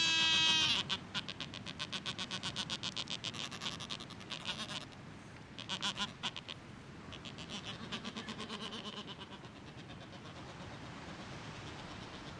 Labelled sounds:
Black-browed Albatross (Thalassarche melanophris)
- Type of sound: call